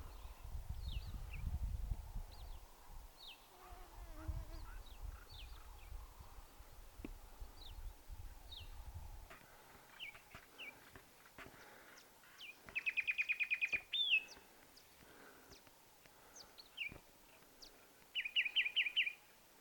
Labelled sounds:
Ashy Tit (Melaniparus cinerascens)
- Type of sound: call